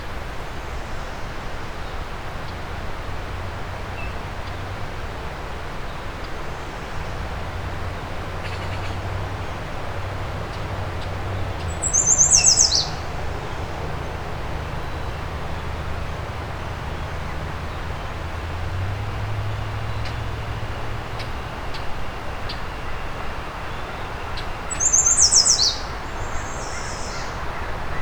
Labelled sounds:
American Yellow Warbler (Setophaga aestiva)
- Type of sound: song